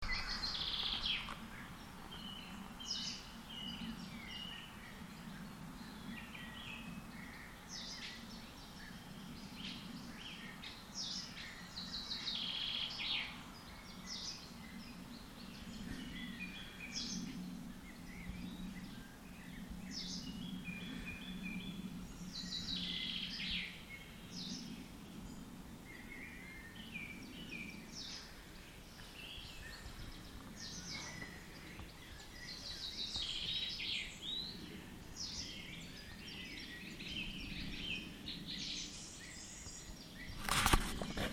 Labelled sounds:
Common Chaffinch (Fringilla coelebs)
- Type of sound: song
- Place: Šahy, Levice, Nitriansky kraj, Slovakia
- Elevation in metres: 50
- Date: 2018-06-30 07:00